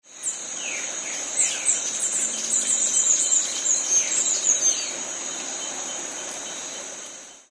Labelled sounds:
Scrub Tanager (Stilpnia vitriolina)
- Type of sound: song
- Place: Reserva Natural Cauquitá, Colombia
- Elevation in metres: 1100
- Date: 2019-02-22 17:30